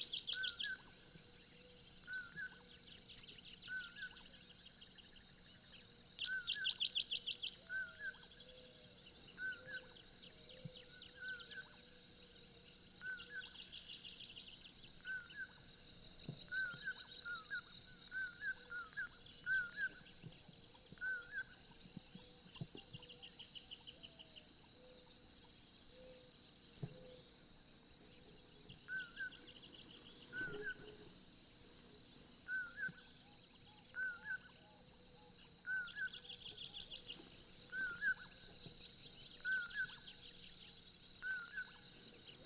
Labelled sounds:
Common Poorwill (Phalaenoptilus nuttallii)